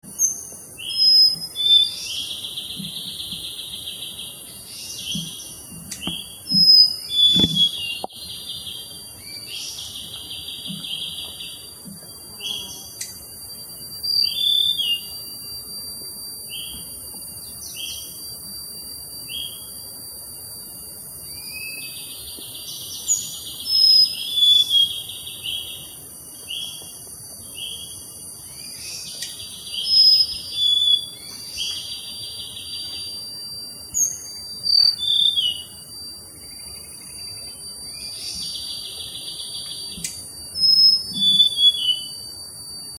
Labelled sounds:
Grey-chested Jungle Flycatcher (Cyornis umbratilis)
- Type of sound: song
- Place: Rainforest Discovery Center, Forest Trail, Sepilok, Sandakan, Sabah, Malaysia
- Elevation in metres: 20
- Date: 2014-06-22 14:15